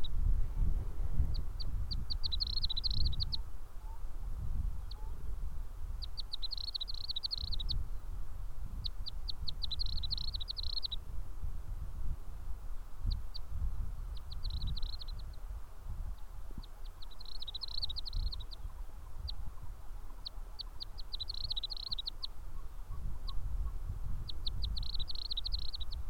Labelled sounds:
Buff-winged Cinclodes (Cinclodes fuscus)
- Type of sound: song